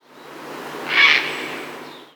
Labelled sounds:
Grey Heron (Ardea cinerea)
- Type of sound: call
- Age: adult
- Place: Nävekvarn, Nyköping Municipality, Södermanlands län, Sweden
- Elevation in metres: 40
- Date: 2022-04-18 04:02